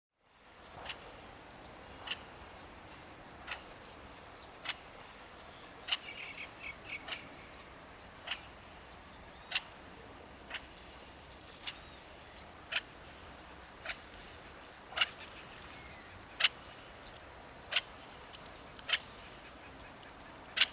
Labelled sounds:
Ringed Kingfisher (Megaceryle torquata)
- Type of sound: flight call
- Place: Salineno, Starr Co., TX, United States
- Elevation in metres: 60
- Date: 2016-12-23 08:49
- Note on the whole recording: single bird flying along river